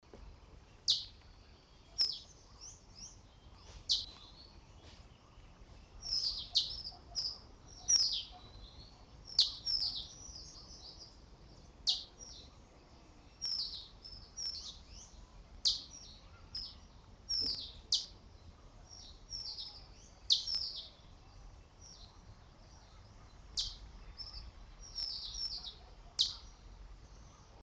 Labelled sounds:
Sikkim Treecreeper (Certhia discolor)
- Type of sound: call
- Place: Tikjuk, West Sikkim, Sikkim, India
- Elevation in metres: 2000
- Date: 2015-05-05 08:00